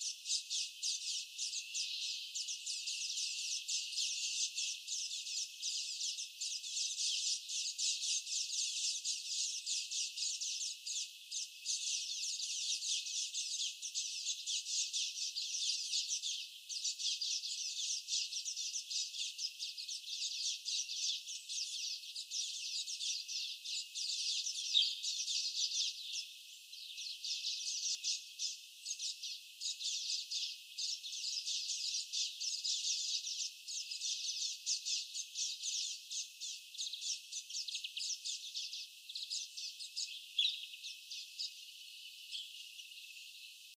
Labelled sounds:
Common Waxbill (Estrilda astrild)
- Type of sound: call